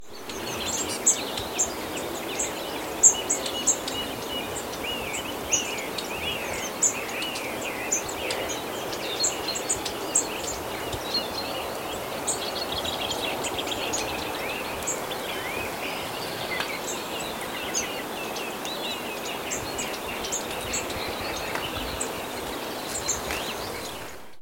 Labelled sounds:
Long-tailed Tit (Aegithalos caudatus)
- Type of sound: call
- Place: Arrondissement de Saint-Brieuc (near Guerlédan), Côtes-d'Armor, Brittany, France
- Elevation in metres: 120
- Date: 2022-02-12 09:30